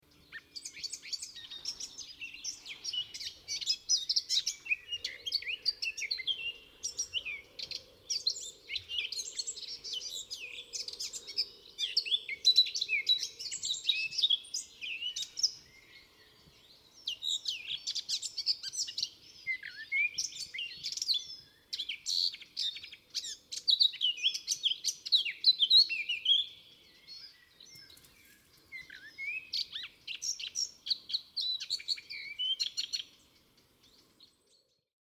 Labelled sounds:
Eurasian Blackcap (Sylvia atricapilla)
- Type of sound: imitation, song
- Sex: male
- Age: adult
- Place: Stange, Hedmark, Norway
- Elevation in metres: 150
- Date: 2020-05-02 16:18
- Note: Turdus Merula imitatation